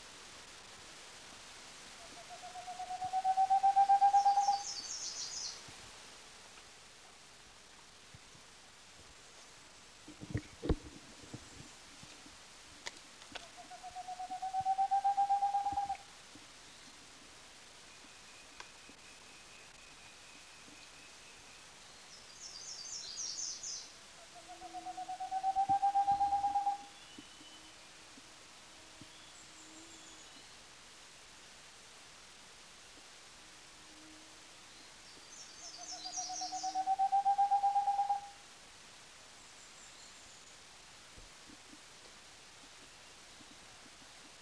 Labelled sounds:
Moustached Antpitta (Grallaria alleni)
- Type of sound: song